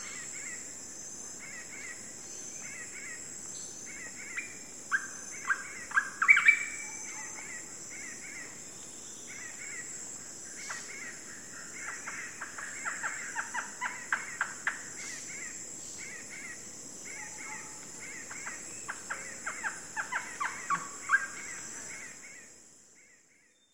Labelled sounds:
Western Nicator (Nicator chloris)
- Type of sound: song